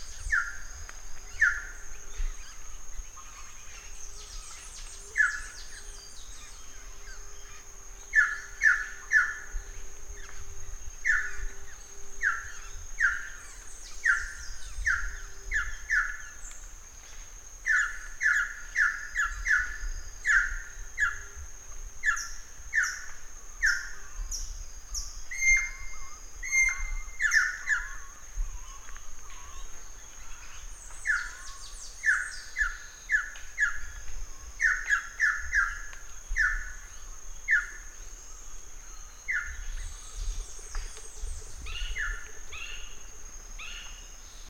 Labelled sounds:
Scarlet-rumped Cacique (Cacicus microrhynchus)
- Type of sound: call